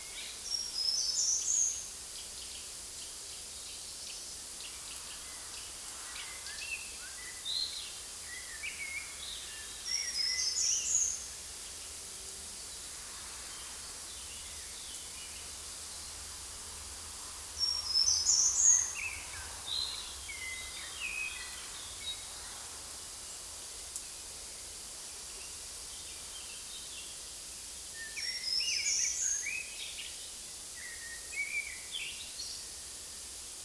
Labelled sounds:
Short-toed Treecreeper (Certhia brachydactyla)
- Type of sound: song
- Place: Galez, Hautes-Pyrénées, Occitanie, France
- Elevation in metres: 480
- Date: 2021-05-12 06:11